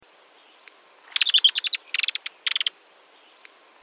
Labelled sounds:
Dark-bellied Cinclodes (Cinclodes patagonicus)
- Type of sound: call?
- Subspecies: chilensis
- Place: Lago Colbun, VII Region, Chile
- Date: 2010-02-03 08:00